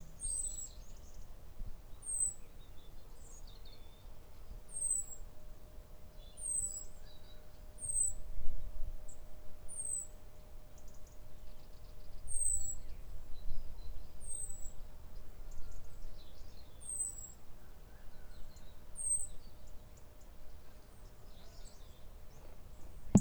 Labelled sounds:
European Robin (Erithacus rubecula)
- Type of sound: call
- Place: Rossa do Veiga, Portugal
- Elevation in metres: 20
- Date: 2022-11-14 07:35